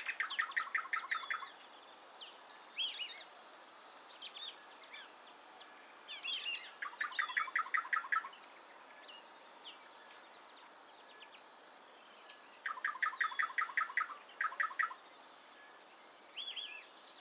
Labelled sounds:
Lesser Swamp Warbler (Acrocephalus gracilirostris)
- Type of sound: song